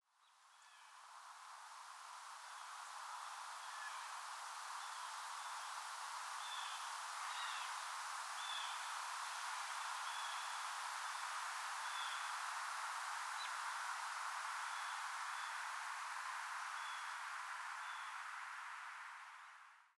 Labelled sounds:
Blue Jay (Cyanocitta cristata)
- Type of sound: call
- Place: Tredyffrin Township (near Wayne), Chester County, Pennsylvania, United States
- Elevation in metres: 50
- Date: 2017-01-16 12:37